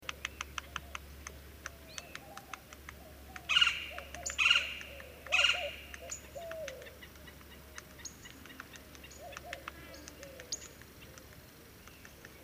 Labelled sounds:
Golden-fronted Woodpecker (Melanerpes aurifrons)
- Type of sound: call
- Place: Cottonwood Campground, Big Bend NP, Brewster Co, Texas, United States
- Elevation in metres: 660
- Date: 2011-06-20 10:22
- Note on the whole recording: White-winged Dove background